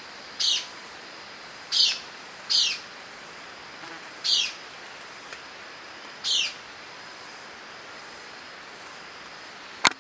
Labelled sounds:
Black-capped Foliage-gleaner (Philydor atricapillus)
- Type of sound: song